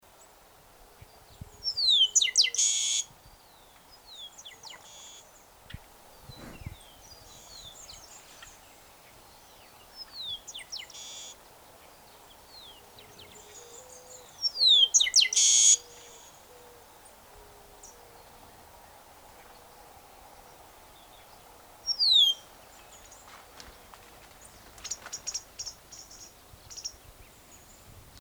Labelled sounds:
Peruvian Meadowlark (Leistes bellicosus)
- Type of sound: song
- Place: Valle del rio Lluta, XV Region, Chile
- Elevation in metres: 160
- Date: 2015-09-29 09:00
- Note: song from a perch (distinct from the song emited during flying display); call a the end of the recording, when a male took off to chase a female